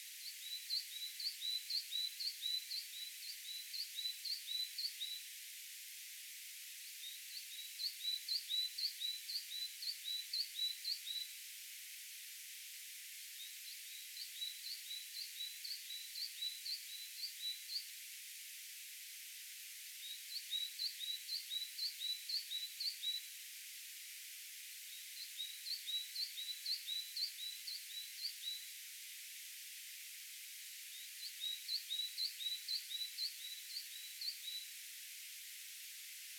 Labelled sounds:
Coal Tit (Periparus ater)
- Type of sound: song